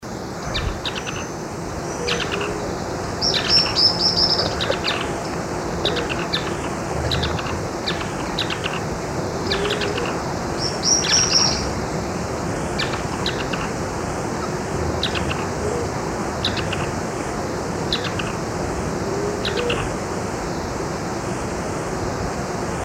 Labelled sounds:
Zimmer's Tapaculo (Scytalopus zimmeri)
- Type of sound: duet
- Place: Chuquisaca: Portillo, Bolivia
- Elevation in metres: 2600
- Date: 1995-04-03
- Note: Ref.: NK CXB 441-447). In tall Podocarpus forest